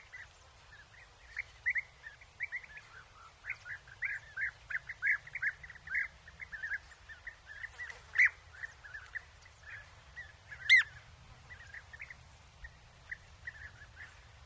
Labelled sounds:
European Bee-eater (Merops apiaster)